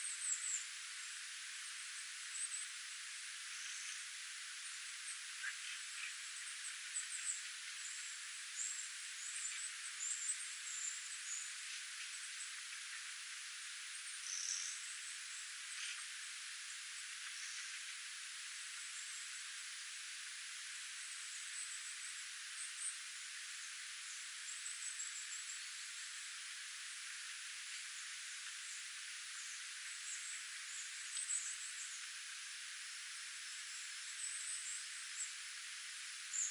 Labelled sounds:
Hawfinch (Coccothraustes coccothraustes)
- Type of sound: call
- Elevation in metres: 500
- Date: 2016-10-27 09:30